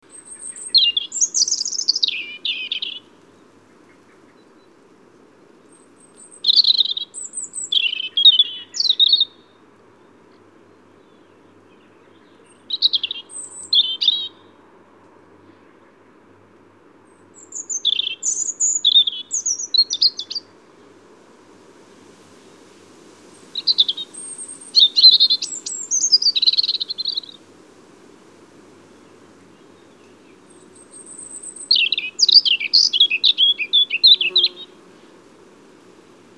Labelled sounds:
European Robin (Erithacus rubecula)
- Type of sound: song
- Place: Partinello, Corse-du-Sud, Corsica, France
- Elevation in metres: 300
- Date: 2001-03-26 09:00